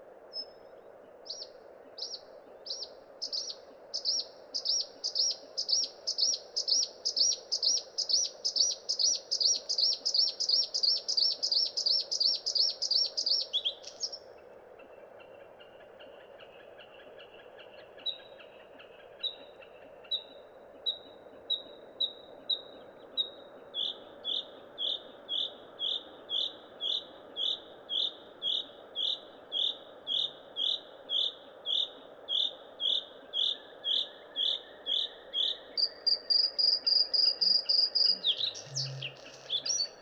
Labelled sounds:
Bluethroat (Luscinia svecica)
- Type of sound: song